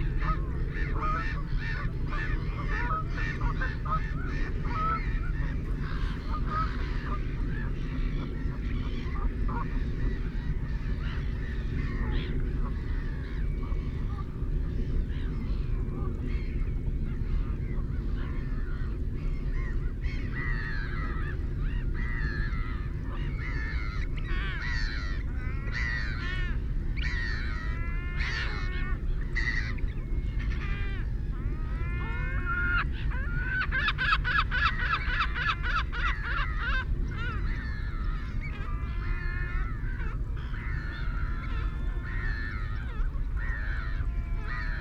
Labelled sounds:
Black-headed Gull (Chroicocephalus ridibundus)
- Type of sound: call